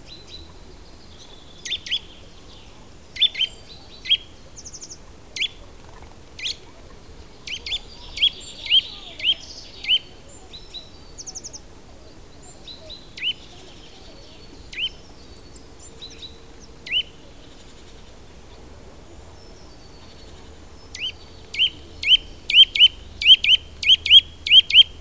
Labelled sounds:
Eurasian Nuthatch (Sitta europaea)
- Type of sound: song